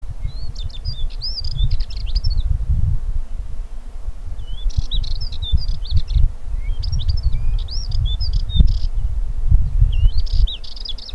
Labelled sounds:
Spectacled Warbler (Curruca conspicillata)
- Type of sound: song
- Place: Sierra de Segura, Jaén, Andalucía, Spain
- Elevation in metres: 1700
- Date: 2020-05-19 19:00